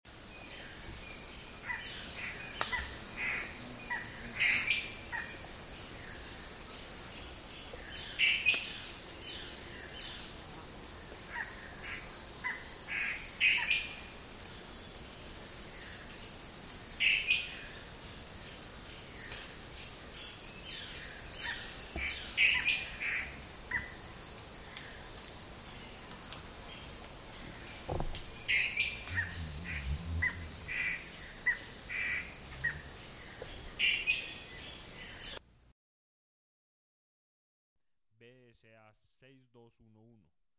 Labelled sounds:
Grey Antbird (Cercomacra cinerascens)
- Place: PNN Chiribiquete, cunaré- Amú, Colombia
- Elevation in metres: 350
- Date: 2001-01-02